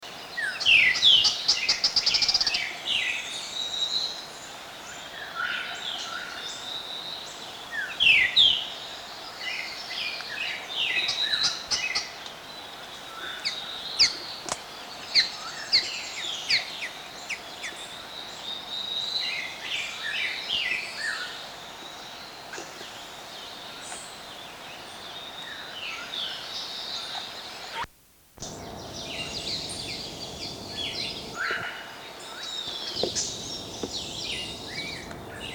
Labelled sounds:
Rufous-necked Foliage-gleaner (Syndactyla ruficollis)
- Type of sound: song
- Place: near Sozoranga, Loja, Ecuador
- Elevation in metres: 1000
- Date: 1991-02-05
- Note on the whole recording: Previously published on AVoCet as AV10221. Certainty: 100%. ID determined by: not specifically indicated; recordist normally sees birds recorded and indicates if any question; matches XC cuts. GPS: Google Earth